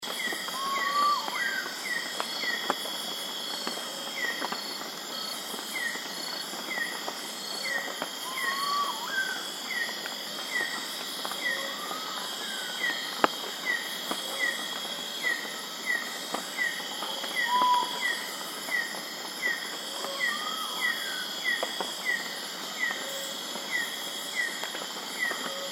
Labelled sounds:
Gould's Frogmouth (Batrachostomus stellatus)
- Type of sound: song
- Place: Taman Negara, Pahang, Malaysia
- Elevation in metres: 75
- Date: 2008-06-04 21:19
- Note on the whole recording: Another sings in the background. Stereo recording